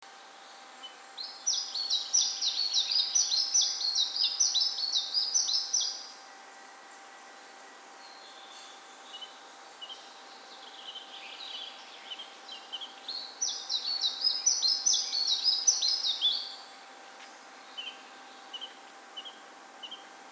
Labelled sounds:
Common Chiffchaff (Phylloscopus collybita)
- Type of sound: song
- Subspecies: tristis
- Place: Berdsk, gorod Berdsk, Novosibirskaya oblast, Russian Federation
- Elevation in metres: 150
- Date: 2003-06-21